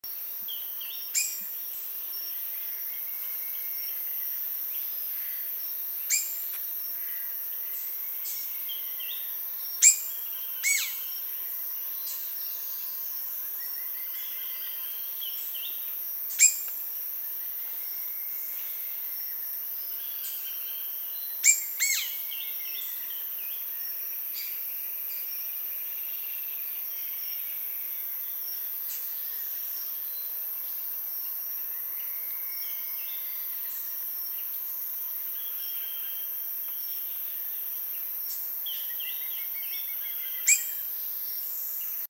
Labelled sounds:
Black-throated Grosbeak (Saltator fuliginosus)
- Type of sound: call
- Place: Intervales State Park. Carmo road, Brazil
- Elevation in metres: 900
- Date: 2003-02-13 06:16